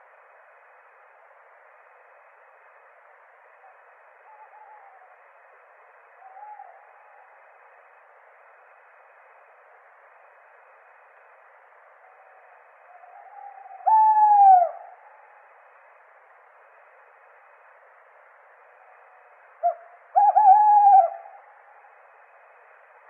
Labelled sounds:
Tawny Owl (Strix aluco)
- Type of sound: call